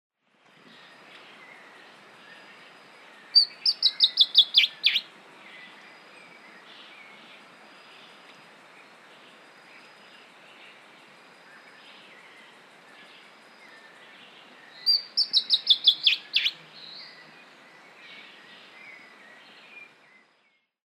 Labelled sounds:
Bertoni's Antbird (Drymophila rubricollis)
- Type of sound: song
- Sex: male
- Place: RPPN Fazenda Renópolis, Santo Antônio do Pinhal, São Paulo, Brazil
- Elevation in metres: 1400
- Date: 2017-01-02 08:30